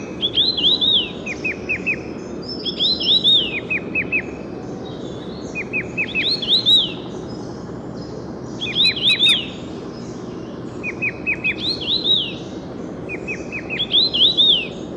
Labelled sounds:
Red-tailed Minla (Minla ignotincta)
- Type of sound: song
- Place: Tengchong, Yunnan, China
- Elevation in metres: 2000
- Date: 2014-04-21 08:26
- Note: Interspersed with the song of Blyth's Shrike Babbler. The Minla has the higher pitched song